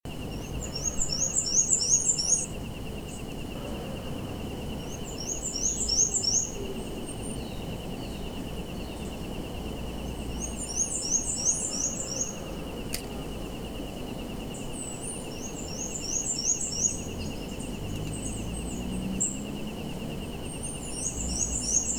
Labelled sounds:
Black-and-white Warbler (Mniotilta varia)
- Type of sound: song
- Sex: male
- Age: adult
- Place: Ibague, Tolima, Colombia
- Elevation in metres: 1700
- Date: 2021-12-14 10:30